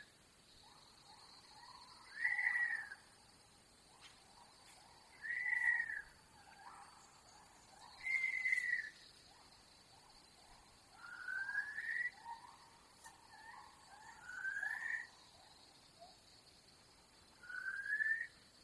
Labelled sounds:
Rufous-tailed Shama (Copsychus pyrropygus)
- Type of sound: song